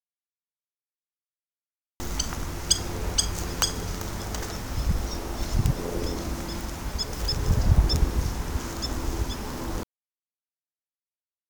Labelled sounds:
Spur-winged Lapwing (Vanellus spinosus)
- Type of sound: call
- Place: Larnaca, Larnaca, Cyprus
- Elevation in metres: 0
- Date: 2019-09-04 10:00